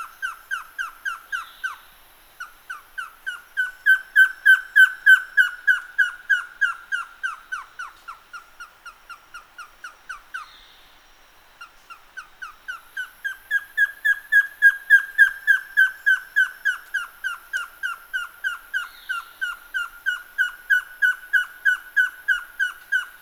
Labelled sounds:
Buff-throated Woodcreeper (Xiphorhynchus guttatus)
- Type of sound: call